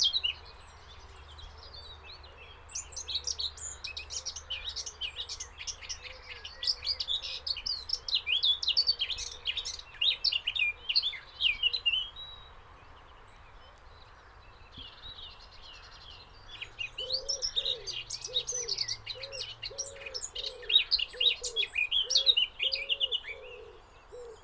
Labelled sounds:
Eurasian Blackcap (Sylvia atricapilla)
- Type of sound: song